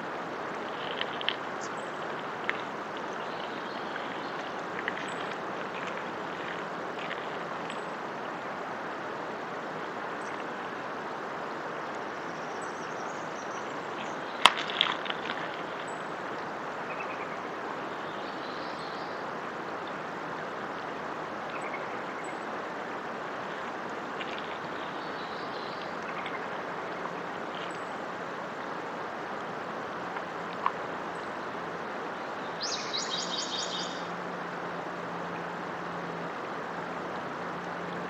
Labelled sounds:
White-winged Brushfinch (Atlapetes leucopterus)